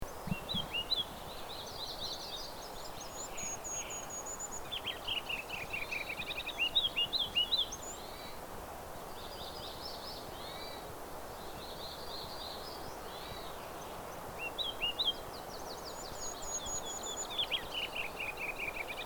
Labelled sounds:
Ruby-crowned Kinglet (Corthylio calendula)
- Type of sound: song
- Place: Balsam Glade, Cibola NF, Bernalillo County, New Mexico, United States
- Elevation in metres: 2600
- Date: 2017-05-28 12:50